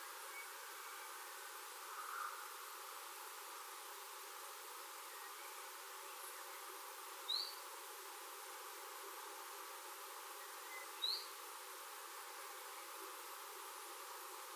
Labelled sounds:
Common Chiffchaff (Phylloscopus collybita)
- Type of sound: call